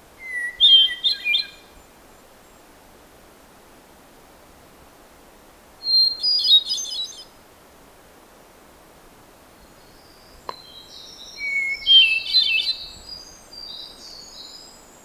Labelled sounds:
Hermit Thrush (Catharus guttatus)
- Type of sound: song